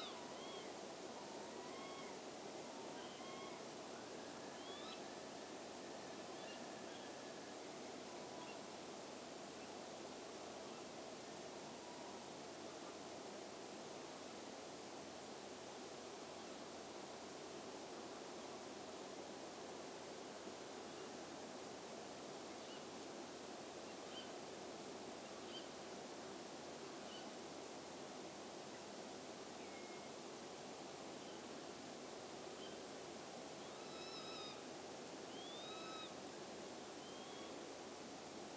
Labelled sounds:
Tawny Owl (Strix aluco)
- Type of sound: call